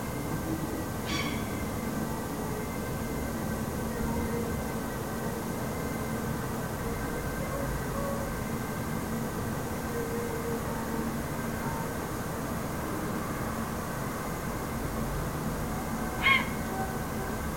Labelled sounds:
Grey Heron (Ardea cinerea)
- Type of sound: nocturnal flight call
- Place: Amersfoort, Graaf Janlaan, Utrecht, Netherlands
- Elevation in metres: 10
- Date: 2019-10-27 23:52